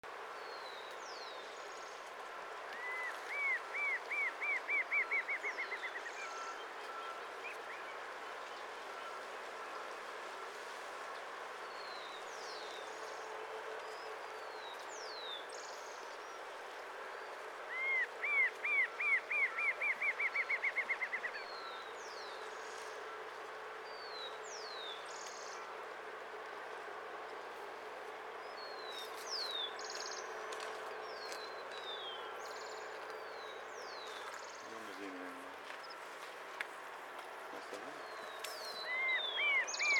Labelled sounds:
Rufous-capped Antshrike (Thamnophilus ruficapillus)
- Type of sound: song
- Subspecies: jaczewskii
- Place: La Granja minecamp, Chotas, Cajamarca, Peru
- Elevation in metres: 1900
- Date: 2008-08-13 17:00
- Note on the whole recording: Patches of humid forest above a dry river valley. Interference from heavy mining equipment. Recorded on a CORBIDI expedition